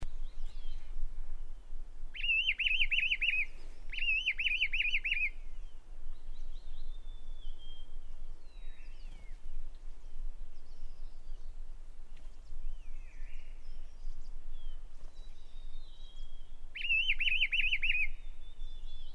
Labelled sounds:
Bar-winged Wren-Babbler (Spelaeornis troglodytoides)
- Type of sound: song
- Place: Mandala Pass, Arunachal Pradesh, India
- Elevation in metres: 2500
- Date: 2011-04-15 12:45